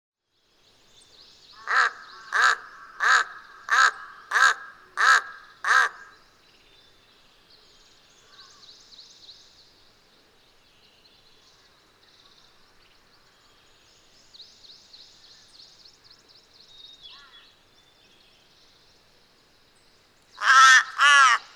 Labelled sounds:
Large-billed Crow (Corvus macrorhynchos)
- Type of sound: call
- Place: Yusmarg, Jammu and Kashmir, India
- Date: 2019-06-26 6:05